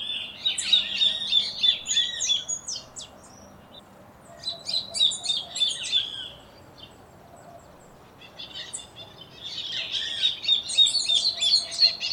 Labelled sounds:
Orange-eyed Thornbird (Phacellodomus erythrophthalmus)
- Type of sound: song